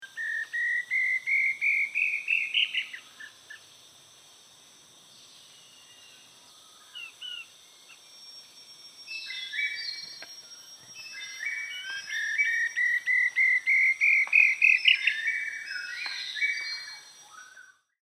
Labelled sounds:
Square-tailed Drongo-Cuckoo (Surniculus lugubris)
- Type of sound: call
- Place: Kuala Terenggan area. Taman Negara, Pahang, Malaysia
- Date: 2014-06-03 14:00